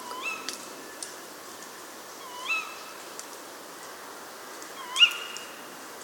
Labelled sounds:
Tawny Owl (Strix aluco)
- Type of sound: call
- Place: Raizeux, Yvelines, Île-de-France, France
- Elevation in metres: 150
- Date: 2020-02-09 18:30